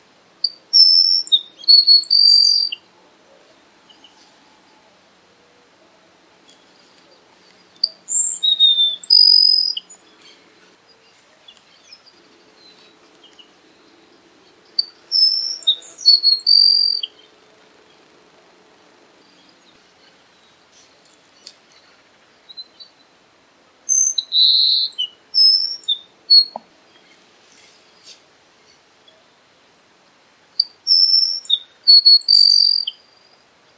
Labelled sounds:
Grassland Sparrow (Ammodramus humeralis)
- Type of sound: song
- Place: Taquaral de Goiás, Taquaral de Goiás, Goiás, Brazil
- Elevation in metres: 750
- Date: 2022-01-05 12:00